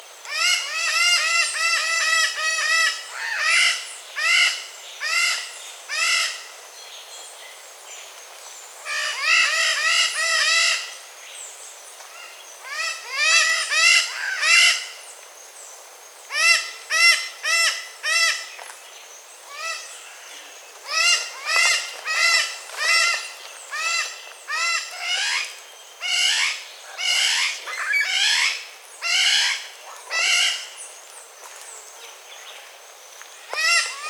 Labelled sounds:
Black-billed Amazon (Amazona agilis)
- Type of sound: call
- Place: Ecclesdown, Portland, Jamaica
- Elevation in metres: 210
- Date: 2012-04-02 9:00
- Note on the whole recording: perched birds, natural calls